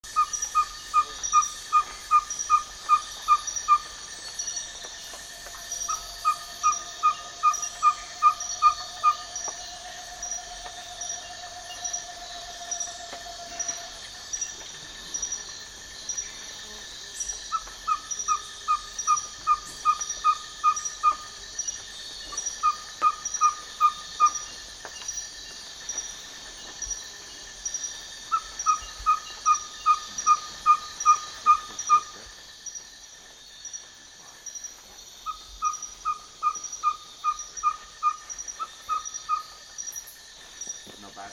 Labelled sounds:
Ferruginous Pygmy Owl (Glaucidium brasilianum)
- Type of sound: call, song
- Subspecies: ucayalae
- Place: Yarina Lodge, Rio Napo, Orellana, Ecuador
- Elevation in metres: 320
- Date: 2017-01-18 05:15
- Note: Natural recording. Bird calling from 3m up in small tree near lodge before first light